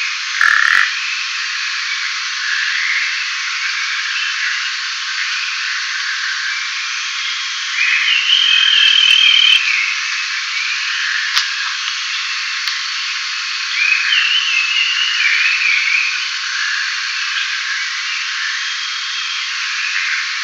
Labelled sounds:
Abyssinian Thrush (Turdus abyssinicus)
- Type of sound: song